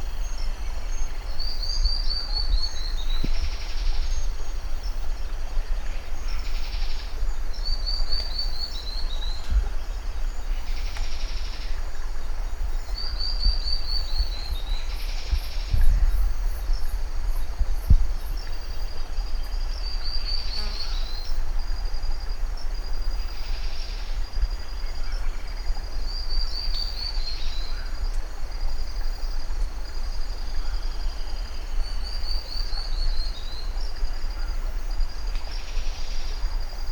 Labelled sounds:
White-bibbed Antbird (Myrmoderus loricatus)